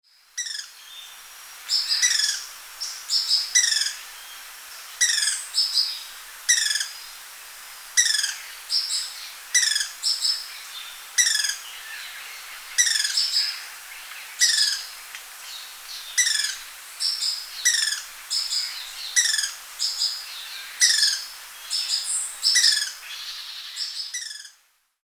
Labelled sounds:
Brazilian Ruby (Clytolaema rubricauda)
- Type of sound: chamado
- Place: Fazenda Folha Seca - Jonas, Brazil
- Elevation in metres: 10
- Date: 2018-05-16 09:35